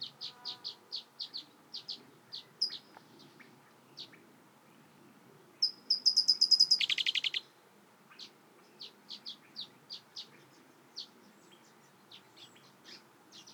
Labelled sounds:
California Towhee (Melozone crissalis)
- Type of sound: song